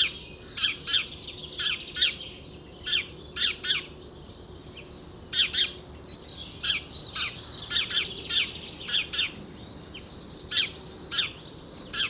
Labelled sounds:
House Sparrow (Passer domesticus)